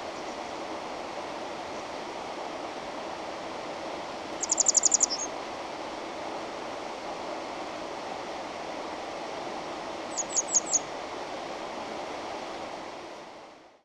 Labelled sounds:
Grey Wagtail (Motacilla cinerea)
- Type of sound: song